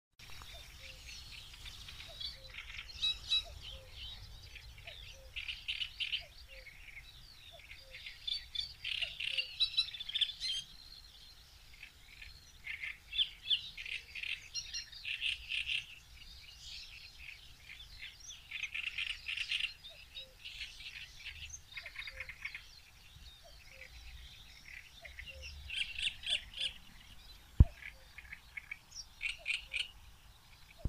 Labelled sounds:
Great Reed Warbler (Acrocephalus arundinaceus)
- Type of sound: song
- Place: Brandenburg (near Dissen-Striesow), Brandenburg, Germany
- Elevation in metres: 60
- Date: 2017-05-16 07:30